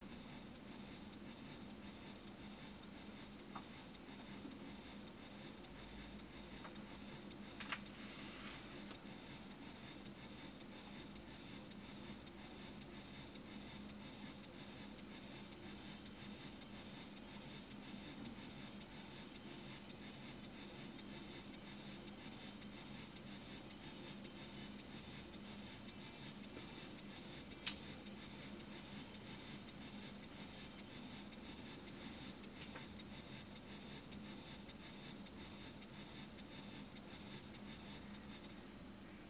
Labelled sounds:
Chorthippus apricarius
- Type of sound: calling song
- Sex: male
- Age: adult
- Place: Wijlre, Wrakelberg, Netherlands
- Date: 1992-09-22
- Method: studio recording
- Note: traag + lang aangehouden,vervormd